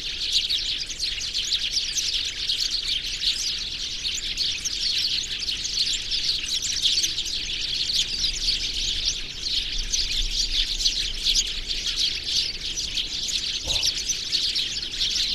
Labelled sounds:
Eurasian Tree Sparrow (Passer montanus)
- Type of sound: call